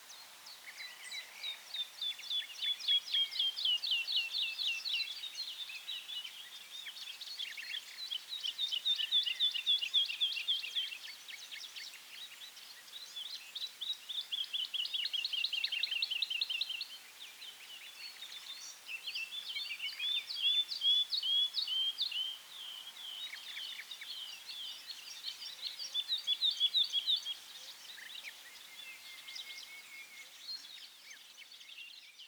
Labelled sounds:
Woodlark (Lullula arborea)
- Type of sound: song